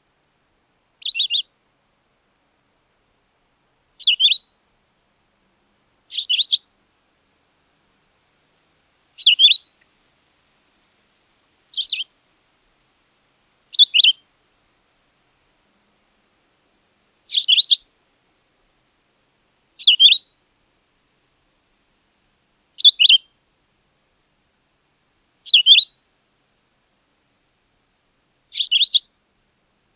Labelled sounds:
Philadelphia Vireo (Vireo philadelphicus)
- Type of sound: song